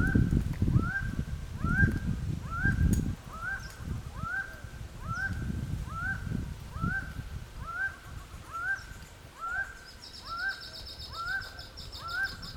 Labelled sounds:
Laughing Falcon (Herpetotheres cachinnans)